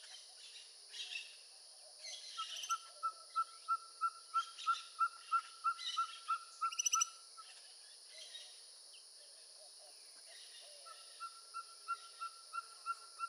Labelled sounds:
Ferruginous Pygmy Owl (Glaucidium brasilianum)